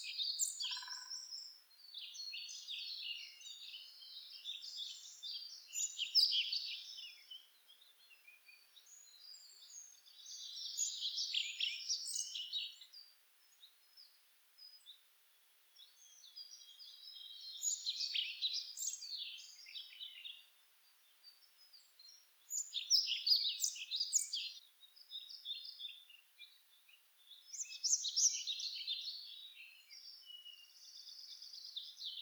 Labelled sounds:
European Pied Flycatcher (Ficedula hypoleuca)
- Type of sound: song